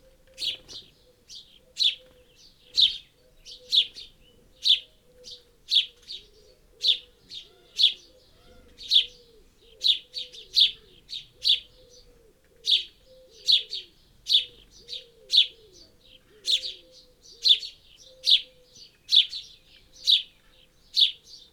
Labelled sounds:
Eurasian Tree Sparrow (Passer montanus)
- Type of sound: call